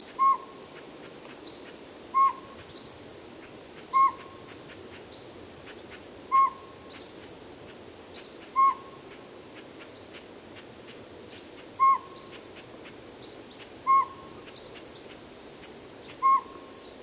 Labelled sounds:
Northern Pygmy Owl (Glaucidium californicum)
- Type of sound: call
- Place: Buckhorn Campground, San Gabriel Mountains, Los Angeles County, California, United States
- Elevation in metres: 2000
- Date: 2015-07-14 19:30